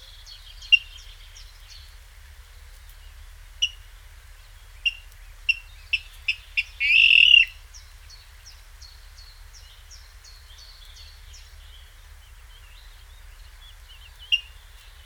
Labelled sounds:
Water Rail (Rallus aquaticus)
- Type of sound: call